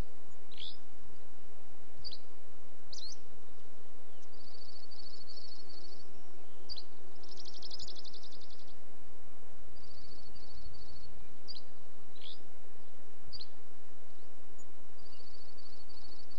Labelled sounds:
American Dusky Flycatcher (Empidonax oberholseri)
- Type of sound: song